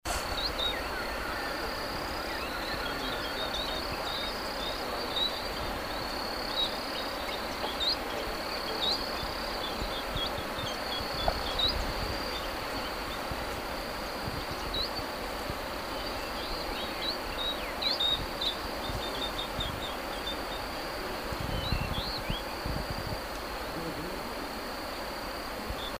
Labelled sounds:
Hooded Mannikin (Lonchura spectabilis)
- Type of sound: call
- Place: below 'Ambua Lodge', Southern Highlands, Papua New Guinea
- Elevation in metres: 1900
- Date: 2009-07-06 08:00